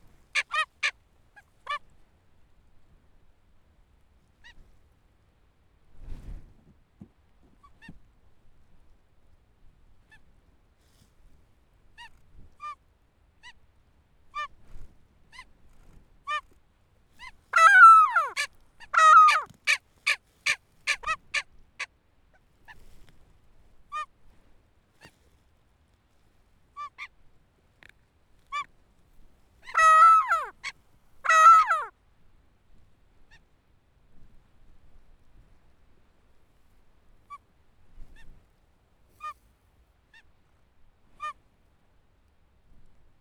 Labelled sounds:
Brown Skua (Stercorarius antarcticus)